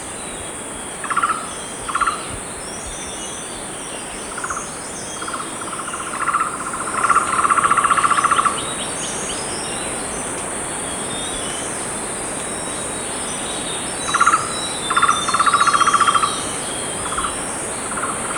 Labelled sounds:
Flame-fronted Barbet (Psilopogon armillaris)
- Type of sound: song
- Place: Gunung Gede National Park, Java, Indonesia
- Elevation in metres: 1500
- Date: 1996-04-03